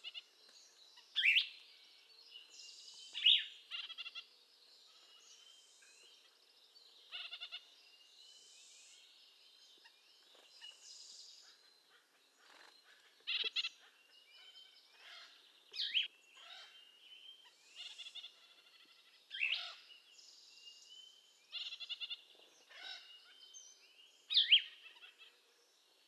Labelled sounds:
White-breasted Nuthatch (Sitta carolinensis)